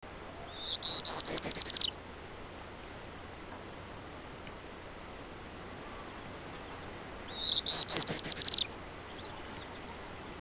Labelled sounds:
Rusty-fronted Canastero (Asthenes ottonis)
- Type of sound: song
- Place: Chamaca - Chumbivilcas (Cusco), Peru
- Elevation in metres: 3750
- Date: 2008-10-18 11:00